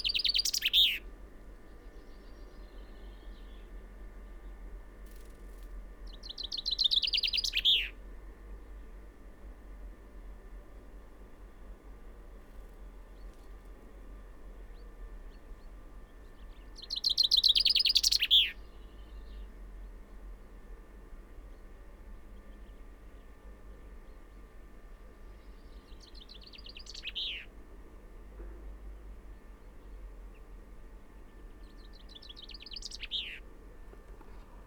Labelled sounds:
Common Chaffinch (Fringilla coelebs)